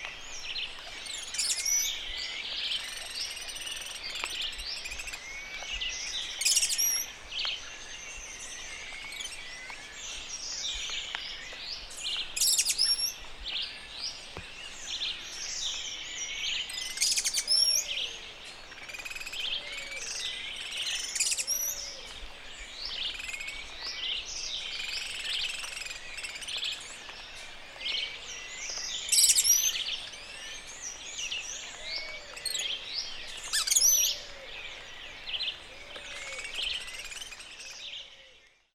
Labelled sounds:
Crested Becard (Pachyramphus validus)